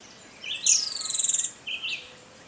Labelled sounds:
Copper-rumped Hummingbird (Saucerottia tobaci)
- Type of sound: call
- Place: near Arnos Vale, Tobago, Trinidad & Tobago
- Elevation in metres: 30
- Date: 2013-05-06 06:00
- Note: trill